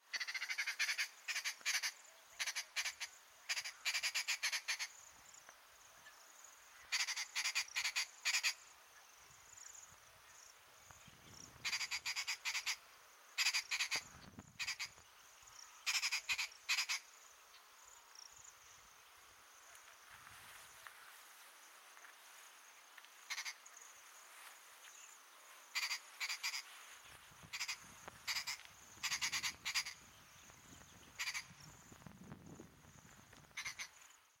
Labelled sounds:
Blackcap Babbler (Turdoides reinwardtii)
- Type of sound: call
- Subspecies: reinwardtii
- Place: Lagune de Somone, Senegal
- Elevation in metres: 0
- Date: 2015-09-25 18:30
- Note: 3-4 birds in mangrove (only one calling in this recording). Wind noise partially filtered out